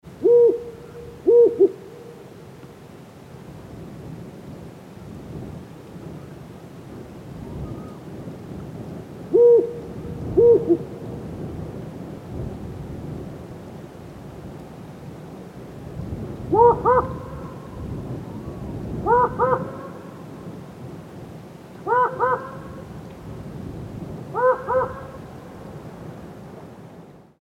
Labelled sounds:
Cape Eagle-Owl (Bubo capensis)
- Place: ጎባ። (near Rira), Bale, Oromia, Ethiopia
- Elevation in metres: 4200
- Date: 2019-09-27 03:00
- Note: Recorded at a rocky outcrop on the Sanetti plateau with unattended rig. Most certainly an owl, possible Eagle or Abyssinian but would love to have confirmation. These are Bubo capensis according to Magnus Robb